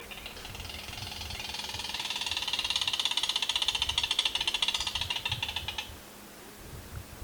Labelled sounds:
Squirrel Cuckoo (Piaya cayana)
- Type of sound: call
- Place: Doutor Pedrinho, Doutor Pedrinho, Santa Catarina, Brazil
- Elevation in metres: 500
- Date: 2015-08-17 10:11